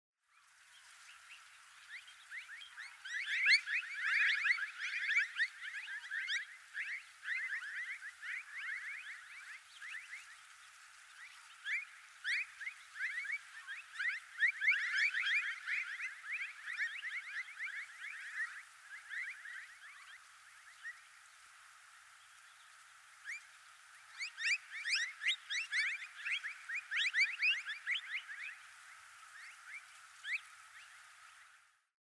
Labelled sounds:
Lark Bunting (Calamospiza melanocorys)
- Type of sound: call, flight call
- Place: Twin Lakes Golf Course, Willcox, Arizona, United States
- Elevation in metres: 1300
- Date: 2012-04-05 09:20
- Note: flock on ground and in short flights